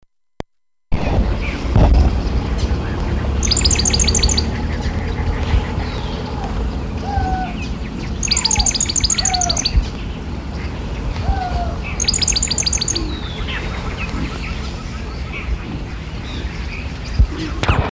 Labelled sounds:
Tumbes Sparrow (Rhynchospiza stolzmanni)
- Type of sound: call
- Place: Near Quebrada Limon, Olmos, Peru
- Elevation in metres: 130
- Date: 2008-06-29 09:46